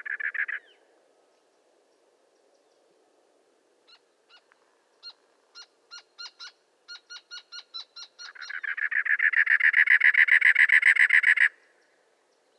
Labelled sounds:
Cactus Wren (Campylorhynchus brunneicapillus)